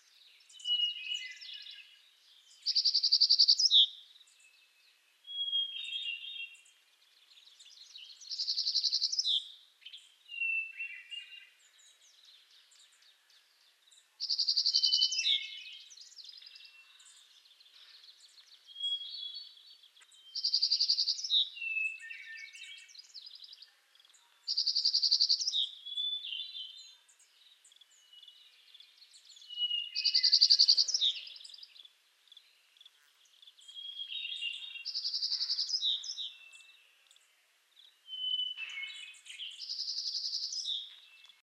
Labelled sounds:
Yellow-eyed Junco (Junco phaeonotus)
- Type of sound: song